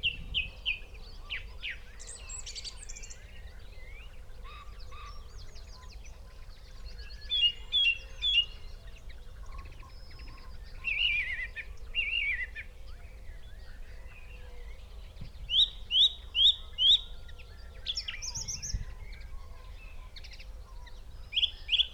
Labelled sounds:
Song Thrush (Turdus philomelos)
- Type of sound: song